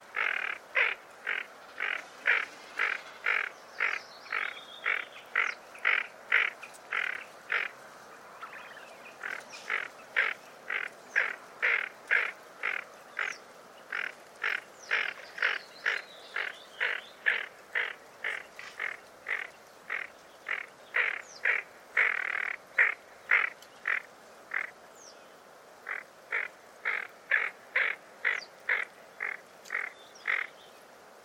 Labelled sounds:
Tufted Duck (Aythya fuligula)
- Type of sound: song
- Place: Sagelvvatn, Balsfjord, Troms, Norway
- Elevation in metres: 90
- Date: 2013-05-26 09:00
- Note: Filtered in Audacity